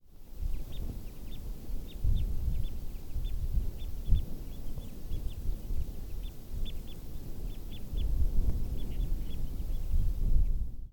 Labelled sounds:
Parrot Crossbill (Loxia pytyopsittacus)
- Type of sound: call, flight call
- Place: Hällögern; Västerbotten, Sweden
- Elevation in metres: 20
- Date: 2021-09-29 07:00